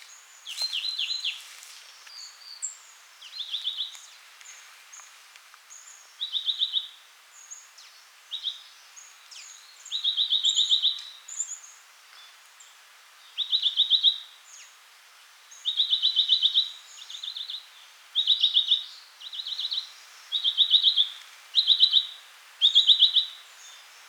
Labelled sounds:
Green Shrike-babbler (Pteruthius xanthochlorus)
- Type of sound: song